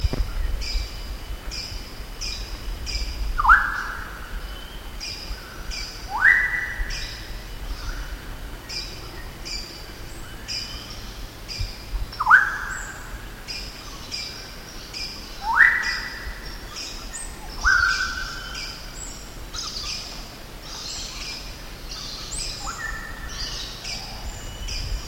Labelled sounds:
Moluccan Starling (Aplonis mysolensis)
- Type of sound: call
- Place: Buru, Indonesia
- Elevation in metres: 730
- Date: 1998-12-28
- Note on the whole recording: Previously published on AVoCet as AV4150. Certainty: slightly less than 100%. ID determined by: bird only seen in silhouette but judging by the tail I would say this is Moluccan Starling [Ed.: only one XC cut, 19772 for comparison; some similarities but not compelling; not very similar to several PCR A. metallica recordings from New Britain]. GPS: known to be from Mada area. Habitat: in primary forest